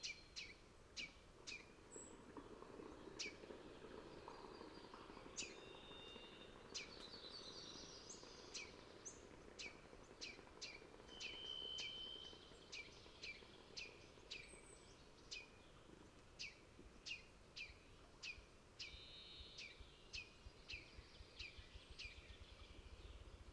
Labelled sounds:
Ruby-crowned Kinglet (Corthylio calendula)
- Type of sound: call